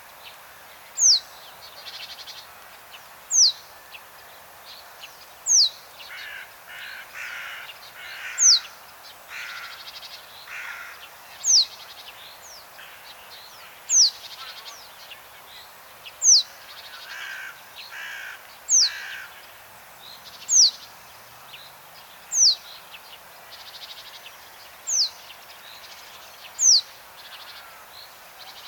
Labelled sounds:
Common Reed Bunting (Emberiza schoeniclus)
- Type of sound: call